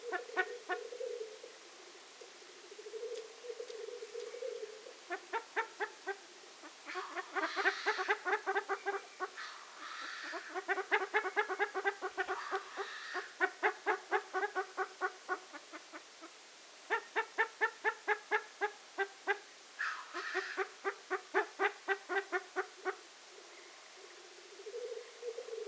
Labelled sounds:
Black Grouse (Lyrurus tetrix)